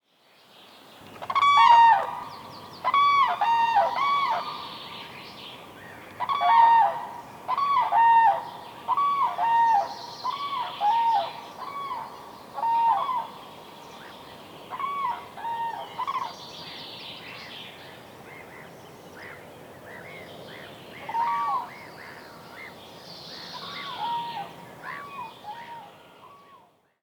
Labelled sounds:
Common Crane (Grus grus)
- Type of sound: flight call
- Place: Östersundom, Helsinki, Uusimaa, Finland
- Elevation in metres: 0
- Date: 2021-04-22 08:10
- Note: A pair of Cranes flying over me